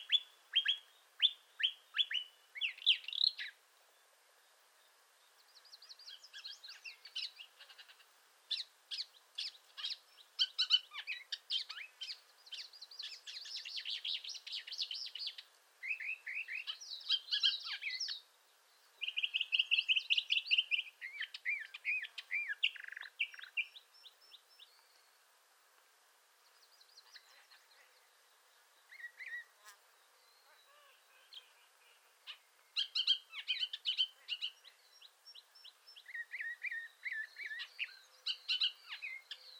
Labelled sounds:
Northern Mockingbird (Mimus polyglottos)
- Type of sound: song